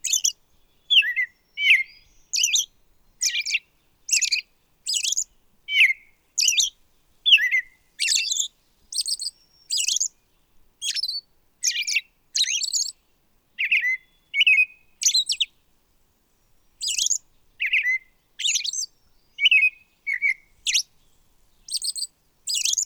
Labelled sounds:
American Robin (Turdus migratorius)
- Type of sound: song